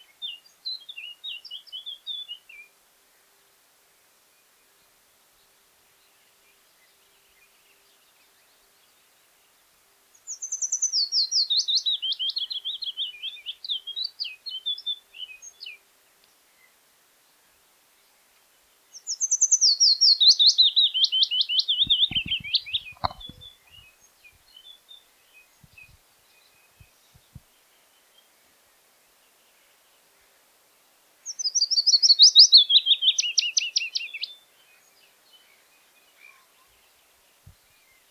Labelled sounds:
Willow Warbler (Phylloscopus trochilus)
- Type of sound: song